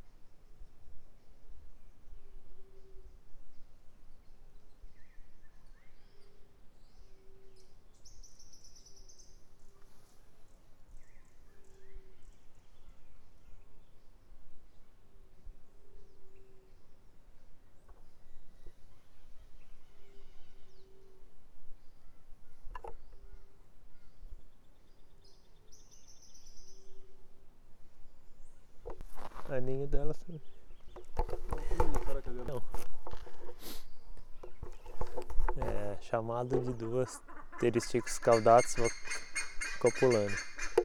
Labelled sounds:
Buff-necked Ibis (Theristicus caudatus)
- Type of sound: couple in copulation